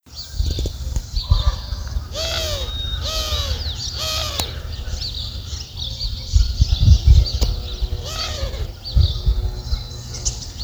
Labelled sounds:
Eurasian Collared Dove (Streptopelia decaocto)
- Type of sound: call
- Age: adult
- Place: Myrtle Point, Coos County, Oregon, United States
- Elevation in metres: 10
- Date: 2021-04-30 10:02